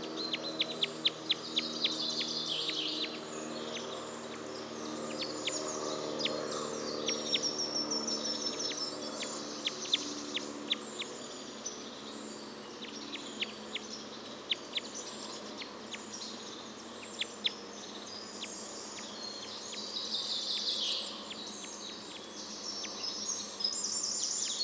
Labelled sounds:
Red Crossbill (Loxia curvirostra)